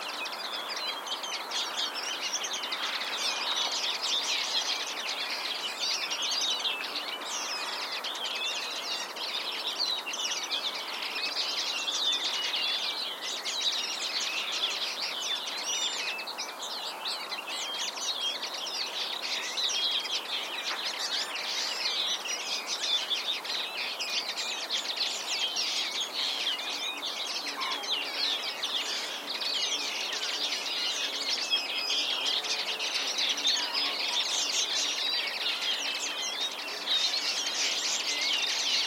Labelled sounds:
Common Linnet (Linaria cannabina)